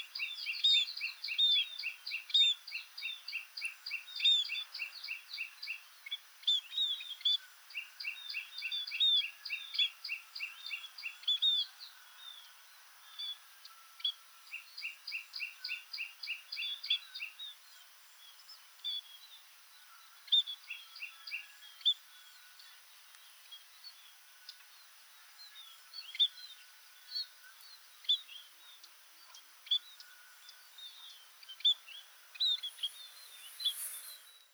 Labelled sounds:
Scaly-breasted Munia (Lonchura punctulata)
- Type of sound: call